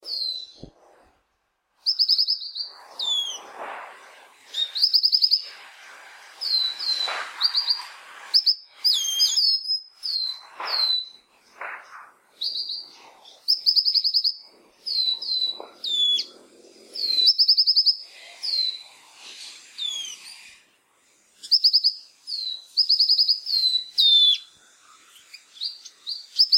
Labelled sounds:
Scrub Euphonia (Euphonia affinis)
- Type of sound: song
- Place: Monjarás, Marcovia, Choluteca, Honduras
- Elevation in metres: 10
- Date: 2013-12-19 15:00